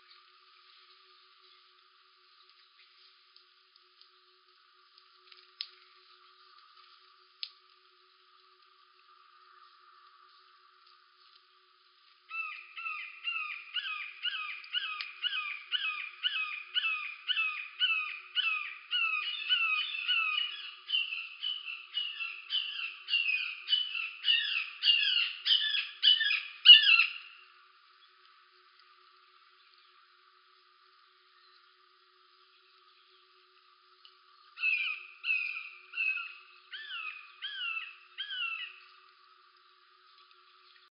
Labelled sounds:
Red-shouldered Hawk (Buteo lineatus)
- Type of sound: call